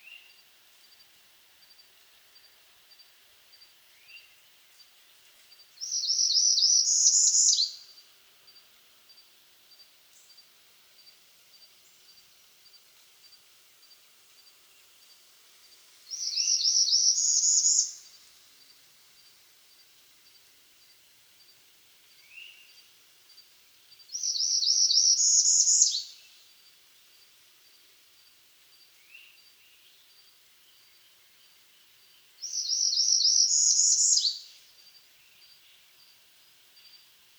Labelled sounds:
Northern Parula (Setophaga americana)
- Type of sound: song